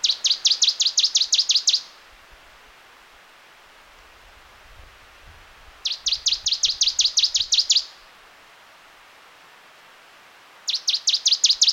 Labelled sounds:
Rufescent Prinia (Prinia rufescens)
- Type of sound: song